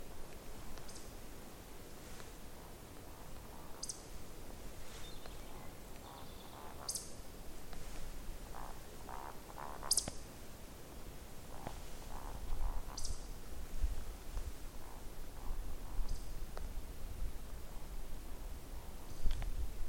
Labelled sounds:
Eurasian Woodcock (Scolopax rusticola)
- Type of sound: flight call, song
- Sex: male
- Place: Stolowe Mts. National Park, near Kudowa-Zdroj, Poland
- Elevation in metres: 700
- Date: 2016-05-19 21:30